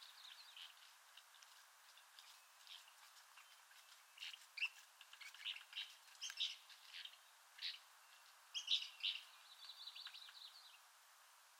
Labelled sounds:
Cordilleran Flycatcher (Empidonax occidentalis)
- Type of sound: call